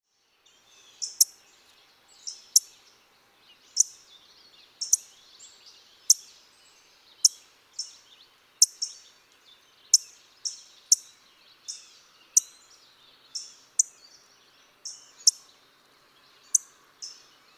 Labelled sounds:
Prothonotary Warbler (Protonotaria citrea)
- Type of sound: alarm call, begging call
- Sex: female
- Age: nestling
- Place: Les Arends Forest Preserve, Kane County, Illinois, United States
- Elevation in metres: 200
- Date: 2020-06-18 05:27
- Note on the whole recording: Three cuts, mostly of the same female calling while foraging, carrying food, or feeding a nestling (nestlings?). In the final cut, soft calls from a nestling can be heard while the female was in the nest box with food